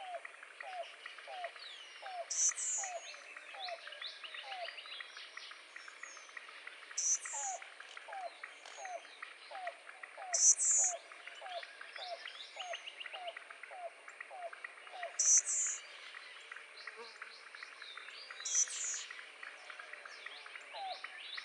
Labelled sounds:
Yellow-billed Cuckoo (Coccyzus americanus)